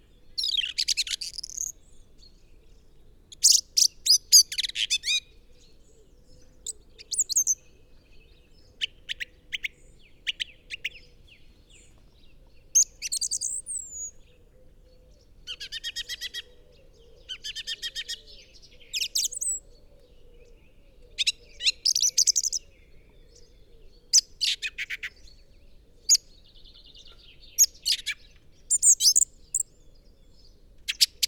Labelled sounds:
Song Thrush (Turdus philomelos)